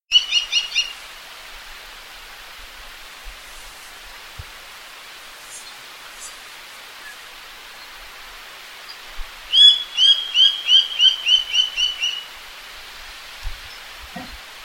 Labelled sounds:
Bay Woodpecker (Blythipicus pyrrhotis)
- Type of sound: call
- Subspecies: pyrrhotis
- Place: Yaan Shi, Sichuan Sheng, China
- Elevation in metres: 2300